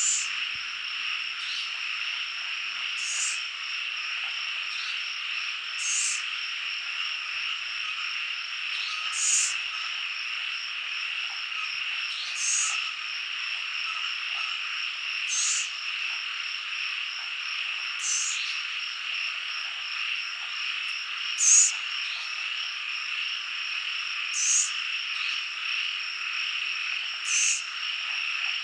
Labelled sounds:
Collared Scops Owl (Otus lettia)